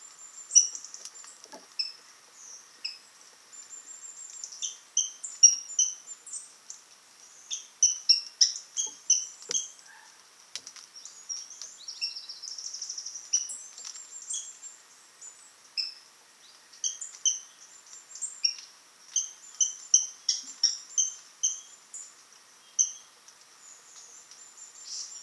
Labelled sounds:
Water Rail (Rallus aquaticus)